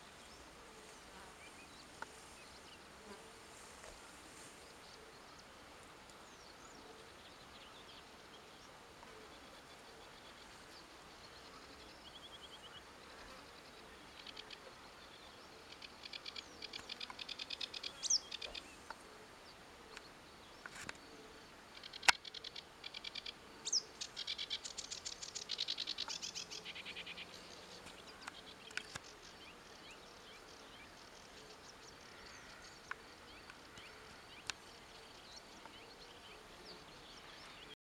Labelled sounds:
Sedge Warbler (Acrocephalus schoenobaenus)
- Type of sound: song